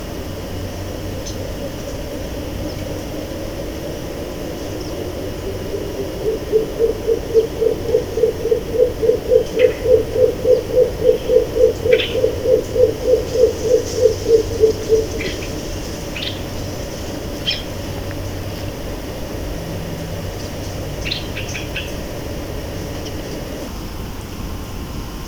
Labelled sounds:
Speckled Pigeon (Columba guinea)
- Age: adult
- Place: University Campus, Maiduguri, Borno, Nigeria
- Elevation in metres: 340
- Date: 2020-09-19 03:00
- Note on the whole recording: Several birds on roofs of buildings and intermittently exhibiting apparently agonistic behavior